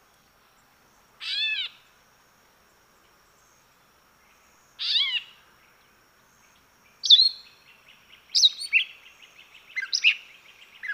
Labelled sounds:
Grey Catbird (Dumetella carolinensis)